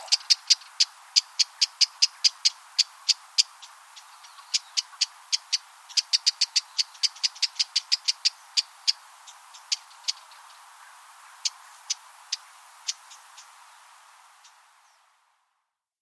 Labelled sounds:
Cyprus Warbler (Curruca melanothorax)
- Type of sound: call
- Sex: male
- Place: Mandria, Paphos, Cyprus
- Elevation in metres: 100
- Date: 2016-04-06 09:30
- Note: two birds singing, Mediterranean scrubland vegetation on with lots of Cistus sp. bushes